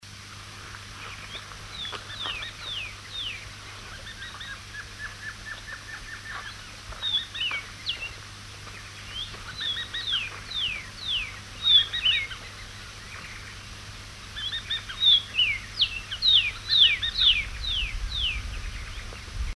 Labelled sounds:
Vermilion Cardinal (Cardinalis phoeniceus)
- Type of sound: song
- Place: Sabana Grande (aprox 20 km al W de la ciudad de Riohacha), Municipio Riohacha, La Guajira, Colombia
- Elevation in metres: 3
- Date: 2000-11-01